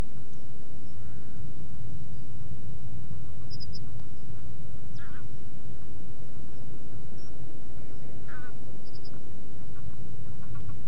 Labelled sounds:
Greylag Goose (Anser anser)
- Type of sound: flight call
- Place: Carne, Wexford, County Wexford, Ireland
- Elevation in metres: 0
- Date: 2022-11-16 07:30